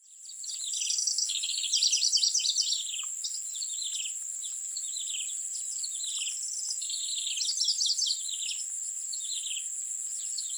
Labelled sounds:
Pallas's Grasshopper Warbler (Helopsaltes certhiola)
- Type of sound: song
- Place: Hat Kanxa, Vientiane Prefecture, Laos
- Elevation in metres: 170
- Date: 2021-05-19 07:30